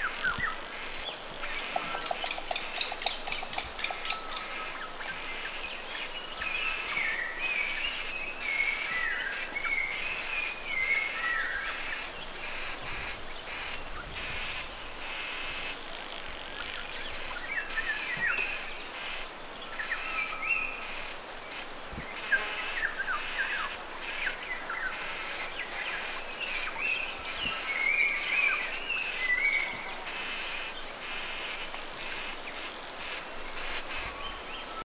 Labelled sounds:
White-breasted Cuckooshrike (Ceblepyris pectoralis)
- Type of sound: call